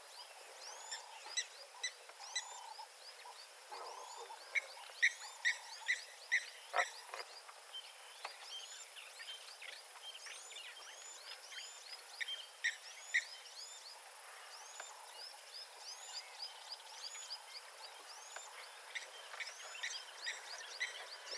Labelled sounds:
Blacksmith Lapwing (Vanellus armatus)
- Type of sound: song
- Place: Babati, Manyara Region, Tanzania
- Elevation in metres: 1100
- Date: 2018-06-14 10:30